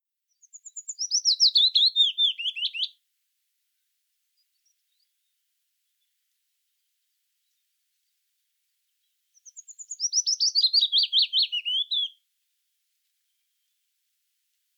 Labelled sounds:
Willow Warbler (Phylloscopus trochilus)
- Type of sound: song
- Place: Essen-Fischlaken, Ruhrgebiet, Nordrhein-Westfalen, Germany
- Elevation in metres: 70
- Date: 2017-04-10 16:01